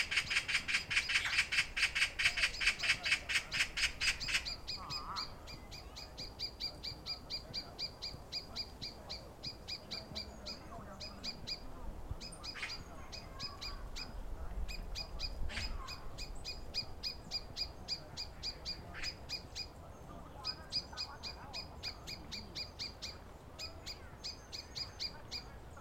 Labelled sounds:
Chinese Nuthatch (Sitta villosa)
- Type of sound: alarm call